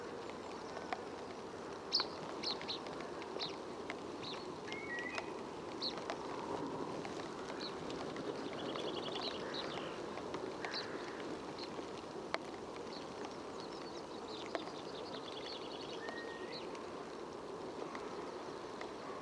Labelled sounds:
Richard's Pipit (Anthus richardi)
- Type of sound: call, flight call
- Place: South Lakeland District, Cumbria, England, United Kingdom
- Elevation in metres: 10
- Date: 2024-02-28 08:20
- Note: Bird flew north from overhead wires. HP filter applied (700Hz)